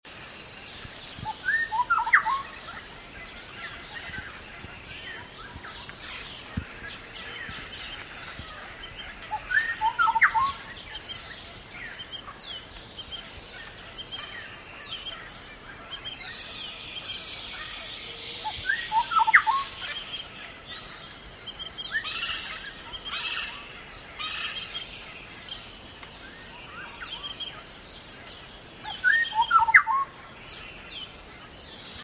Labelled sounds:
Black-bellied Wren (Pheugopedius fasciatoventris)
- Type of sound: song
- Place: Pipeline Road, Colon, Panama
- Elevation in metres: 100
- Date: 2008-06-30 7:00